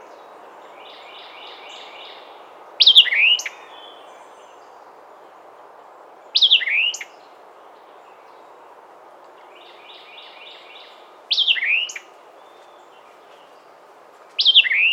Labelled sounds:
White-eyed Vireo (Vireo griseus)
- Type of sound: song